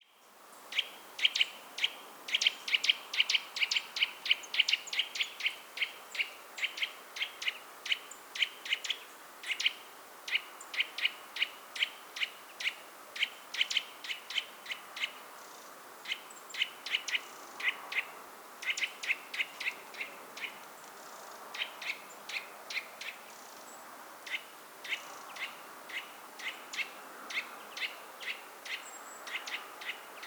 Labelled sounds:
Eurasian Nuthatch (Sitta europaea)
- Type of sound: call
- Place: Marnaves, Tarn, Occitanie, France
- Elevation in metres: 220
- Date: 2016-11-27 13:35
- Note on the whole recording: High-pass filtered (1000Hz, 6dB)